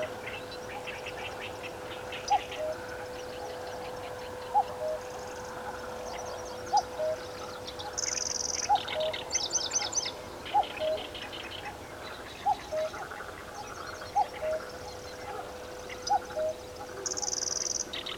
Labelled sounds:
Pallas's Grasshopper Warbler (Helopsaltes certhiola)
- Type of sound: song